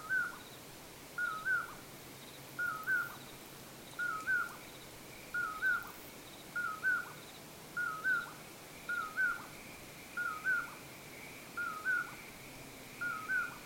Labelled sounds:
Common Poorwill (Phalaenoptilus nuttallii)
- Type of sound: song